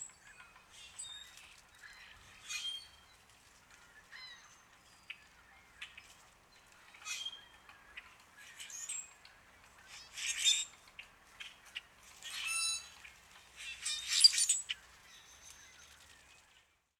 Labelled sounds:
Common Grackle (Quiscalus quiscula)
- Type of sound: call